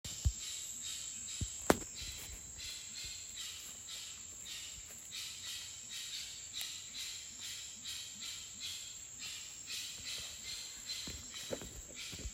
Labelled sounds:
Grey-winged Trumpeter (Psophia crepitans)
- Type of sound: alarm call
- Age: adult
- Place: Pikienkondre, Tapanahoni, Sipaliwini, Suriname
- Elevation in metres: 90
- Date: 2021-08-30 07:30
- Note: guide mimicked the sound of fledgelings with his hands and mouth, soon the birds reacted